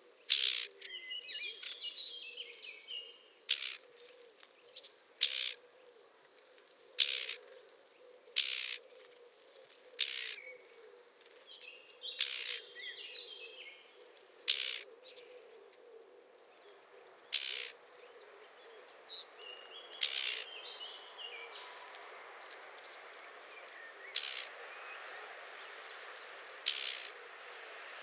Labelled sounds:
Eurasian Reed Warbler (Acrocephalus scirpaceus)